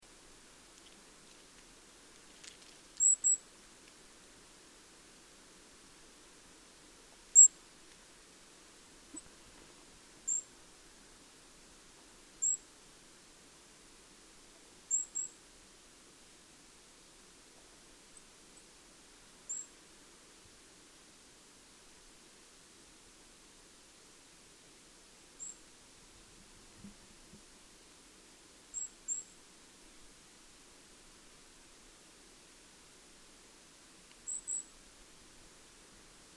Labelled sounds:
Goldcrest (Regulus regulus)
- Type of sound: call
- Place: Beniowa, Bieszczady Mountains, Poland
- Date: 2009-12-30 14:00